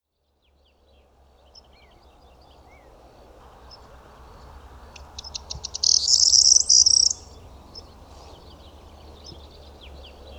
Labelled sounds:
Corn Bunting (Emberiza calandra)
- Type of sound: song
- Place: Paludi, Province of Cosenza, Calabria, Italy
- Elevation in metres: 340
- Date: 2022-04-13 18:33